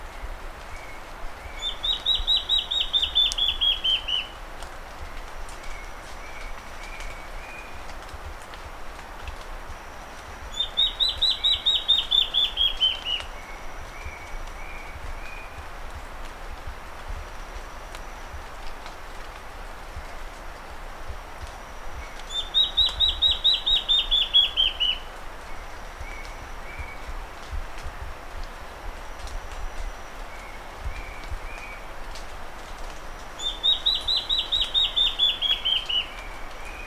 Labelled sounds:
Black-faced Antbird (Myrmoborus myotherinus)
- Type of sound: song
- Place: Canaã dos Carajás, State of Pará, Brazil
- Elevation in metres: 600
- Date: 2022-03-17 06:30